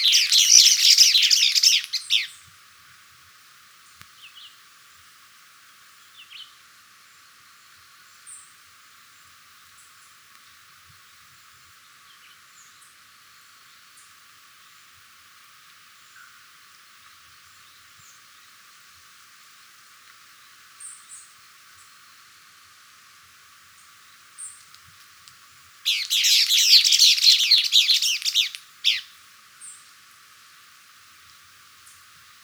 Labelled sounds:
Three-striped Flycatcher (Conopias trivirgatus)
- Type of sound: song